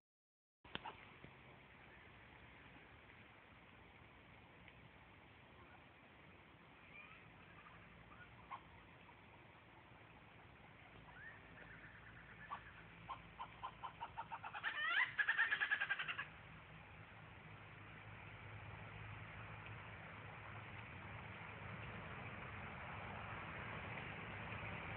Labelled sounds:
Malabar Grey Hornbill (Ocyceros griseus)
- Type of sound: call
- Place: Bandoli, South Goa, Goa, India
- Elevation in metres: 110
- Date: 2012-12-28 08:00
- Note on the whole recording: Typical call of Malabar Grey Hornbill